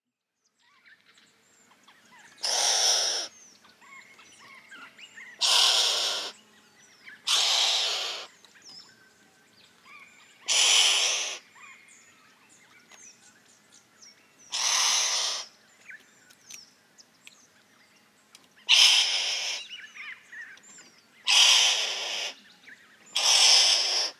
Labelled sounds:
Spotted Bowerbird (Chlamydera maculata)
- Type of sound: call
- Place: Bowra Station, near Cunnamulla, Queensland, Australia
- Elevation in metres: 200
- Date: 2015-10-15 09:30